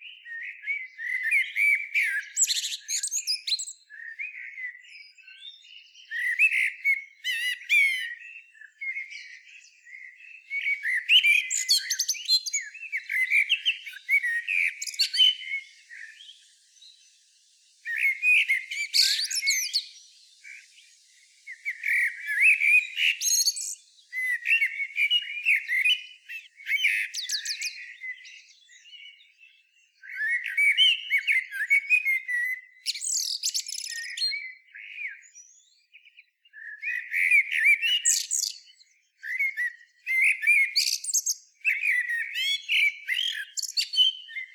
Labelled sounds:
Common Blackbird (Turdus merula)
- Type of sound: song